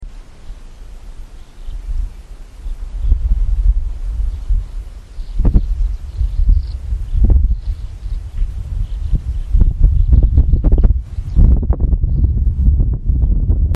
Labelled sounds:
White-rumped Swallow (Tachycineta leucorrhoa)
- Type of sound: song
- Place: Trilha do Talha-Mar, PARNA Lagoa do Peixe, Tavares, Rio Grande do Sul, Brazil
- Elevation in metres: 0
- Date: 2011-11-08 08:00
- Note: Over salt marsh. For documentation purposes